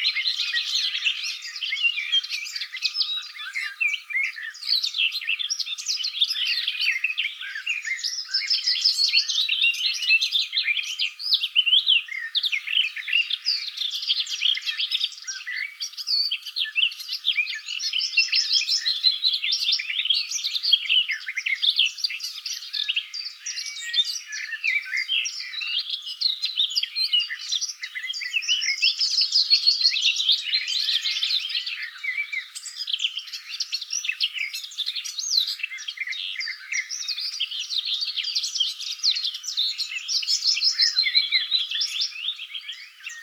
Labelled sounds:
Garden Warbler (Sylvia borin)
- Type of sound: song